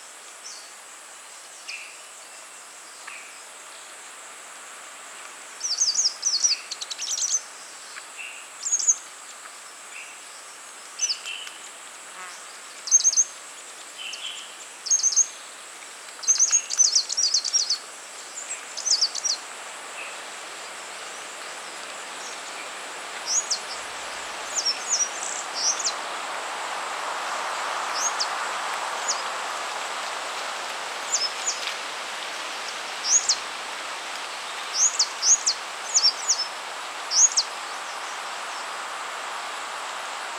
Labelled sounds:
Fire-capped Tit (Cephalopyrus flammiceps)